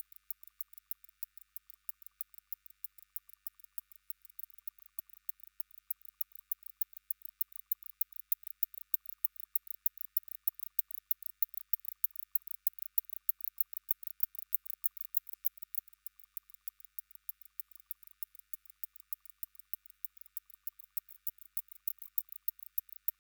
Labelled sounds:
Hvar Saw Bush-cricket (Barbitistes kaltenbachi)
- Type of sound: ? calling song